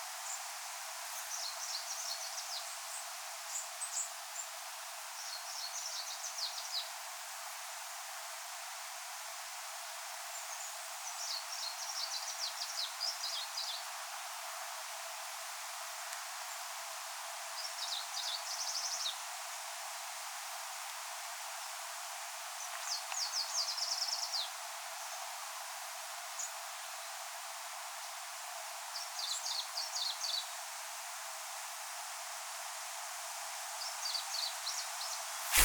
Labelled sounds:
Greenish Warbler (Phylloscopus trochiloides)